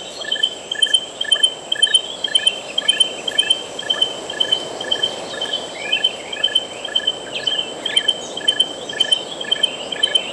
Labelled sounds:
Stierling's Wren-Warbler (Calamonastes stierlingi)
- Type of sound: song